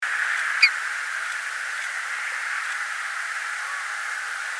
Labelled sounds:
Mountain Bluebird (Sialia currucoides)
- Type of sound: call
- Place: Pinon, Chaffee Co, Colorado, United States
- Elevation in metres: 2300
- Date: 2015-04-20 09:54